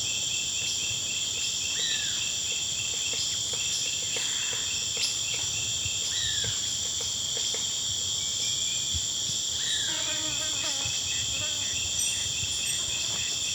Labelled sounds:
Amazonian Umbrellabird (Cephalopterus ornatus)
- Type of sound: song